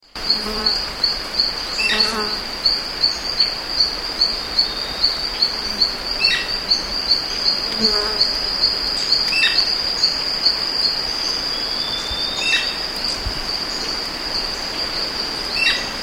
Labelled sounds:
Pacific Royal Flycatcher (Onychorhynchus occidentalis)
- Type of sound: call
- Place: El Caucho, Tumbes reserved zone, Peru
- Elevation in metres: 00000
- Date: 2008-06-26 09:00